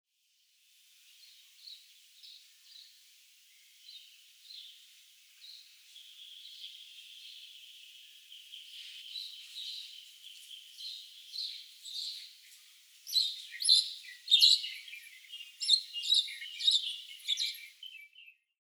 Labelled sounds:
Red-billed Starling (Spodiopsar sericeus)
- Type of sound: call, flight call
- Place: Tianlin Community, Shanghai, China
- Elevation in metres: 10
- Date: 2021-06-06 07:00